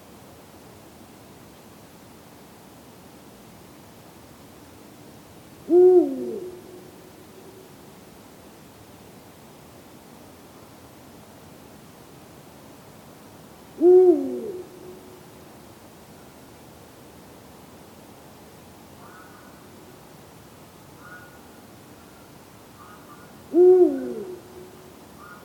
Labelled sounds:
Eurasian Eagle-Owl (Bubo bubo)
- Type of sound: song